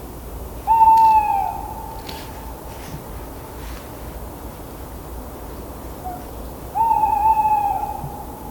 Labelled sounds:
Tawny Owl (Strix aluco)
- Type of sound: song
- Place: Kreuzlingen, Kreuzlingen District, Thurgau, Switzerland
- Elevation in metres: 550
- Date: 2023-02-25 20:55